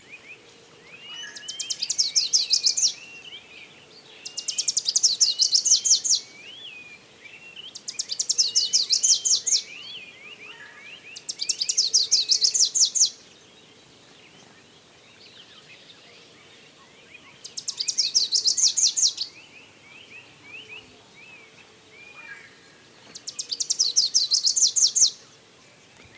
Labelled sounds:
Rufous-capped Warbler (Basileuterus rufifrons)
- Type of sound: song
- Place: Cerro de San Juan, Nayarit 1000 -, Mexico
- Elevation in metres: 1500
- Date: 2002-04-06 09:30